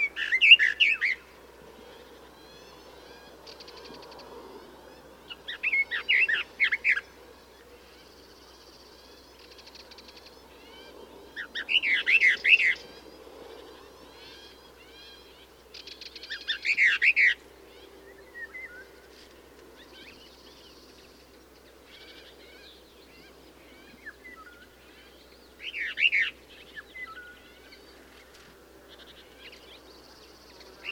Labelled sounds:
Western Orphean Warbler (Curruca hortensis)
- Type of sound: song